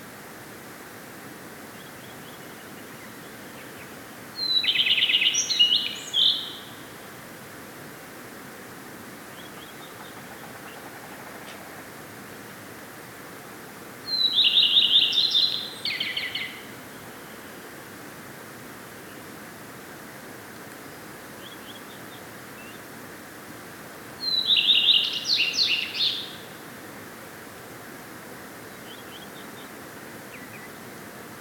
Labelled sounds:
Common Redstart (Phoenicurus phoenicurus)
- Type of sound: song